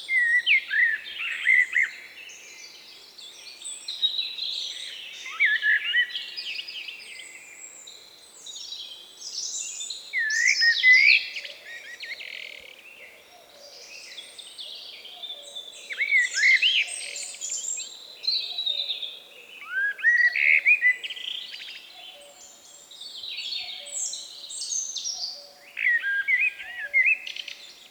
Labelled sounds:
Common Blackbird (Turdus merula)
- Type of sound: song